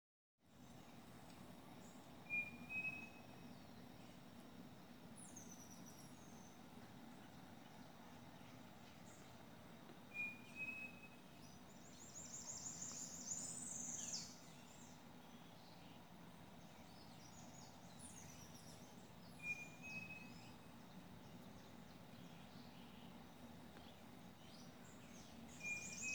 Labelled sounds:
Tropical Parula (Setophaga pitiayumi)
- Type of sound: song
- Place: Restrepo, Valle del Cauca, Colombia
- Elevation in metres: 1400
- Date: 2018-08-02 07:00